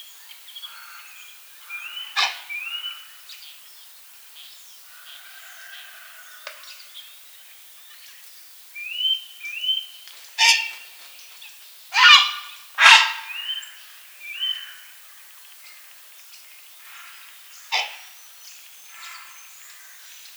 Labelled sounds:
Grey Heron (Ardea cinerea)
- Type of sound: call